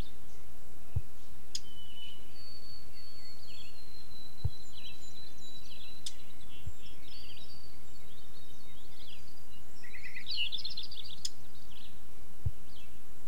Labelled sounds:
Lincoln's Sparrow (Melospiza lincolnii)
- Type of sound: song